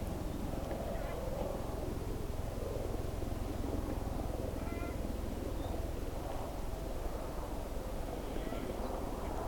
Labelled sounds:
Nene (Branta sandvicensis)
- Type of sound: flight call
- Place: Kipuka Ainahou, Pu'u O'o Trail, Hawaii County, Hawaii, United States
- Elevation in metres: 1800
- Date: 2015-06-12 07:00
- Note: Three individuals located by flight call over open lava field